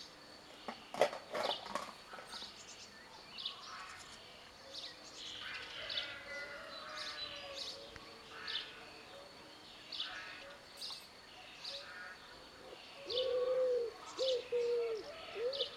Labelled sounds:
Common Wood Pigeon (Columba palumbus)
- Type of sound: song